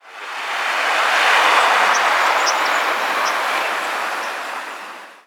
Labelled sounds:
White-throated Dipper (Cinclus cinclus)
- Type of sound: flight call
- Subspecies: hibernicus
- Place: Dublin, Dun Laoghaire-Rathdown, County Dublin, Ireland
- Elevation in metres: 40
- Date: 2017-12-24 09:30
- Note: Bird recorded as it flew away upriver - a bit distant